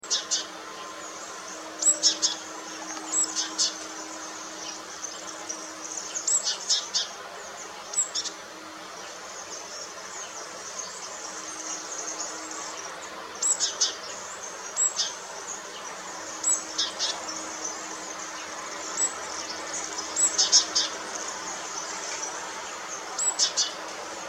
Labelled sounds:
Great Tit (Parus major)
- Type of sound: call
- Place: Vallès Oriental (near Granollers), Barcelona, Catalunya, Spain
- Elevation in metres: 140
- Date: 2020-03-17 12:30